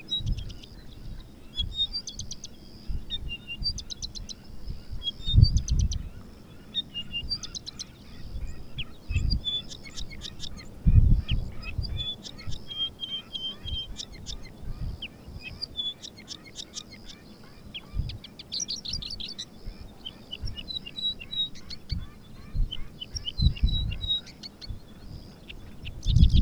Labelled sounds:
Melodious Lark (Mirafra cheniana)